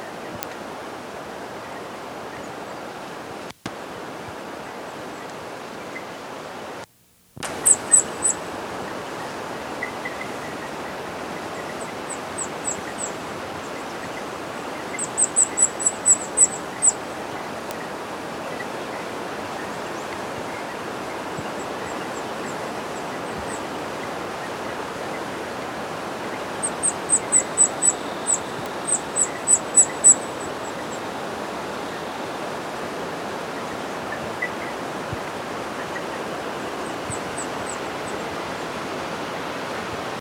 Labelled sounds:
Masked Mountain Tanager (Tephrophilus wetmorei)
- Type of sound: song?